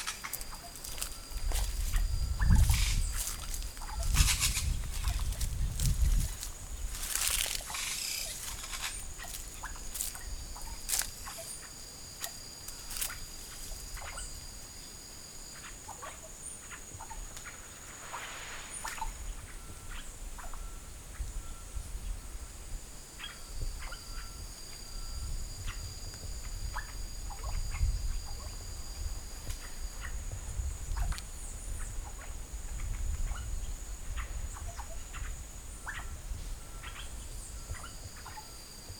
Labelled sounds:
Yellow-rumped Cacique (Cacicus cela)